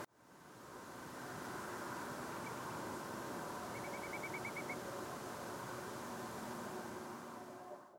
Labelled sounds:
Eurasian Whimbrel (Numenius phaeopus)
- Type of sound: nocturnal flight call
- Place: Bielefeld, North Rhine-Westphalia, Germany
- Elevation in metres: 110
- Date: 2020-09-01 03:20
- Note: NocMig (Olympus LS-3 & Primo 172). High pass filtered (1 kHz, 6db)